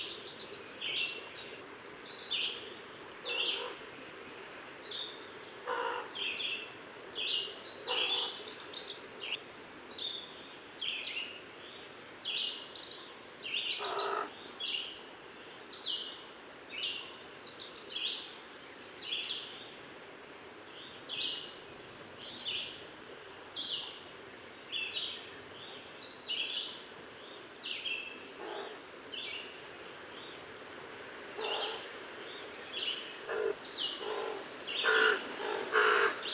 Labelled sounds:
Northern Raven (Corvus corax)